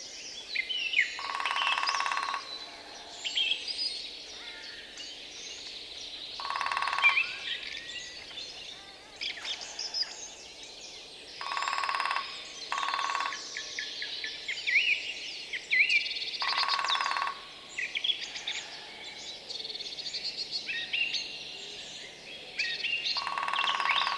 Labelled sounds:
Lesser Spotted Woodpecker (Dryobates minor)
- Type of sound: drumming